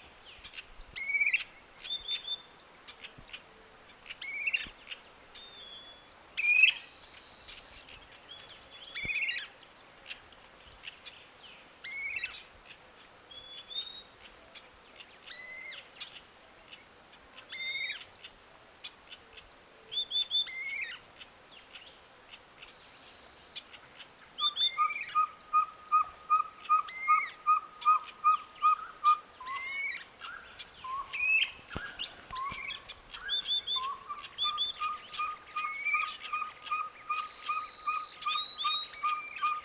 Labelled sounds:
Ferruginous Pygmy Owl (Glaucidium brasilianum)
- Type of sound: call